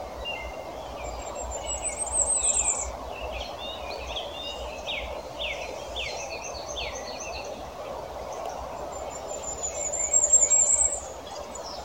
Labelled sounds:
Common Firecrest (Regulus ignicapilla)
- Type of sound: song
- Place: Kupina, Velika Kopanica, Općina Oprisavci, Brod-Posavina County, Croatia
- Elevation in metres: 90
- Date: 2022-03-15 16:30